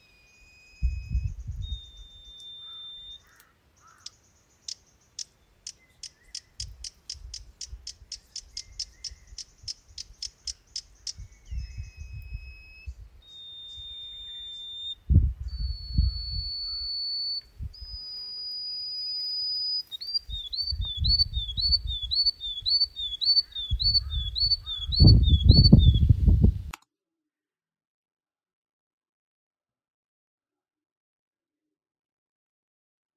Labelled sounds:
Hume's Bush Warbler (Horornis brunnescens)